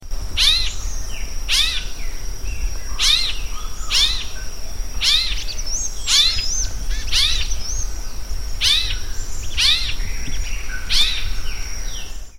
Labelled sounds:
Golden-winged Cacique (Cacicus chrysopterus)
- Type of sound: song
- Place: Intervales State Park, Guapiara, São Paulo State, Brazil
- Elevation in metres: 800